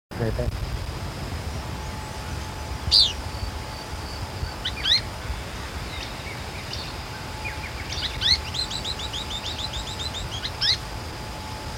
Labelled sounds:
Coopmans's Elaenia (Elaenia brachyptera)
- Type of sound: call